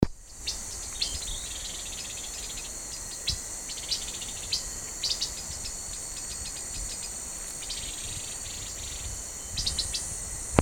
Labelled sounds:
Grey-headed Babbler (Stachyris poliocephala)
- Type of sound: call
- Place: Basa Ampek Balai Tapan, Kabupaten Pesisir Selatan, Sumatera Barat, Indonesia
- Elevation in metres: 320
- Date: 2019-11-22 13:30
- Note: calls of a group